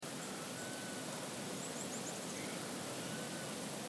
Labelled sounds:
Green-tailed Trainbearer (Lesbia nuna)
- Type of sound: song
- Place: Santuario Historico Machu Picchu, Urubamba, Cuzco, Peru
- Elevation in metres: 2900
- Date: 2019-08-19 08:30